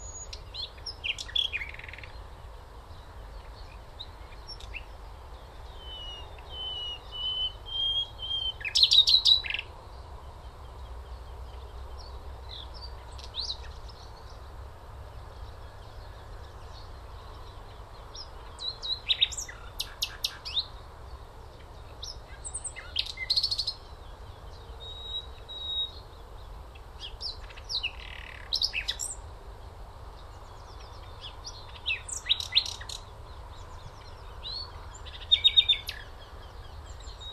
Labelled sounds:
Common Nightingale (Luscinia megarhynchos)
- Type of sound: song